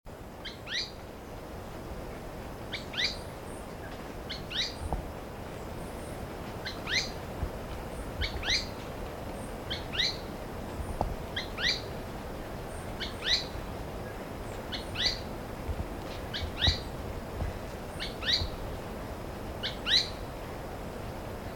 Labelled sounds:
Azara's Spinetail (Synallaxis azarae)